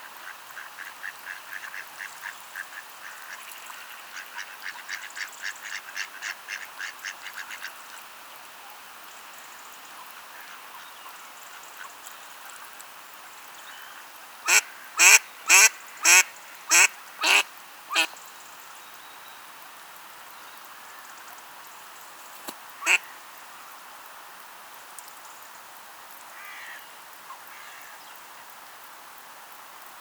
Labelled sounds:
Mallard (Anas platyrhynchos)